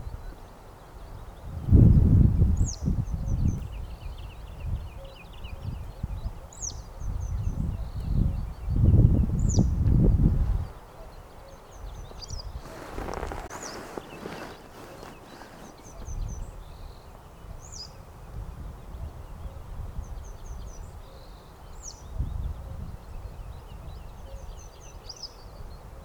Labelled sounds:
Western Yellow Wagtail (Motacilla flava)
- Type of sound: song